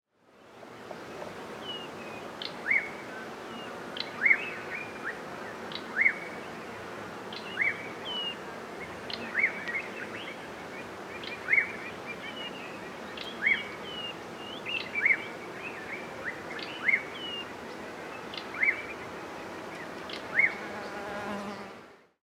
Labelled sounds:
Black-backed Puffback (Dryoscopus cubla)
- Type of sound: song
- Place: Makhado Local Municipality (near Louis Trichardt), Vhembe District Municipality, Limpopo, South Africa
- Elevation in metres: 1100
- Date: 2023-09-10 17:00